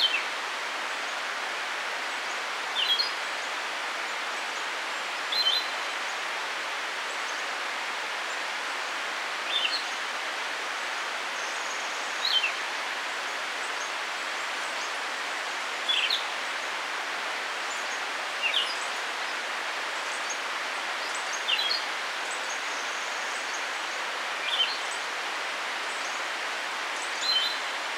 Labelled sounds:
Andean Solitaire (Myadestes ralloides)
- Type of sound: song